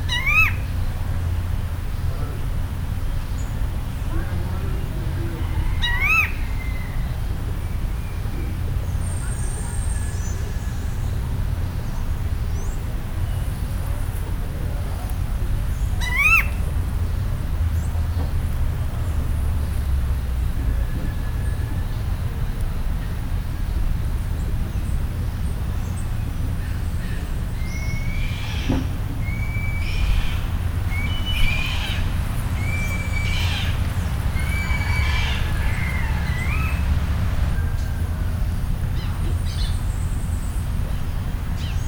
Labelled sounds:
Clay-colored Thrush (Turdus grayi)
- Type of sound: call